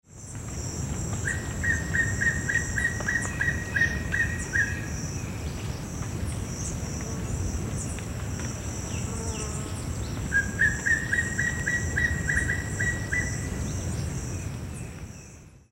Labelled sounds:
Wing-barred Piprites (Piprites chloris)
- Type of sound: song
- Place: ZF3 road, 80km north of Manaus, Brazil
- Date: 2006-06-11 07:15